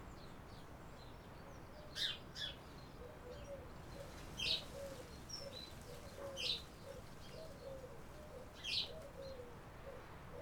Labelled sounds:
Eurasian Collared Dove (Streptopelia decaocto)
- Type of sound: call
- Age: adult
- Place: Ryedale District, (near Helperthorpe), North Yorkshire, England, United Kingdom
- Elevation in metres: 80
- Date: 2020-03-01 08:18
- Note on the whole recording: Collared dove call ... Zoom H5 and MS mic ... not filtered ... background noise ... taken from extended recording ... recorded close to nest site in an old shed ... bird in nest area ... another bird outside